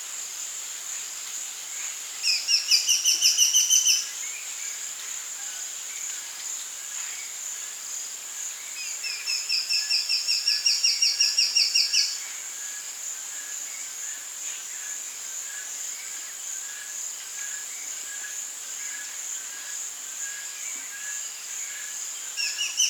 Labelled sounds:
Little Sparrowhawk (Accipiter minullus)
- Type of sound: call